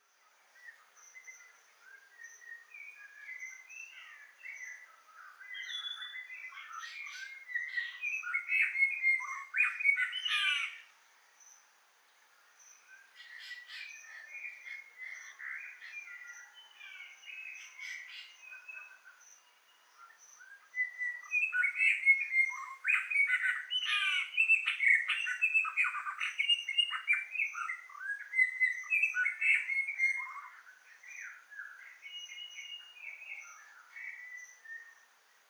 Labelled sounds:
White-crowned Robin-Chat (Cossypha albicapillus)
- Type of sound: song
- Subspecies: albicapillus
- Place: Le Firdou, Kolda, Casamance, Senegal
- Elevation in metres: 10
- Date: 2017-05-19 06:00
- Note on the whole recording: A few birds singing and calling shortly before dawn